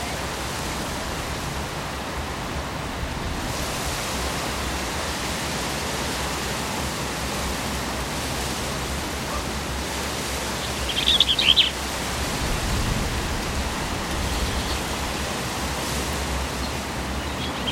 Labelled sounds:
Bell's Vireo (Vireo bellii)
- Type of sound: song